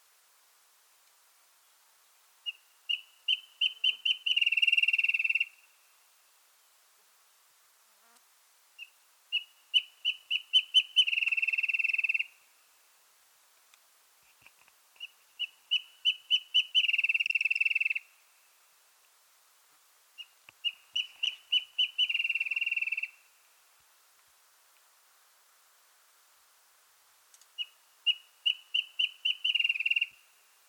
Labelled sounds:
Wrentit (Chamaea fasciata)
- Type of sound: song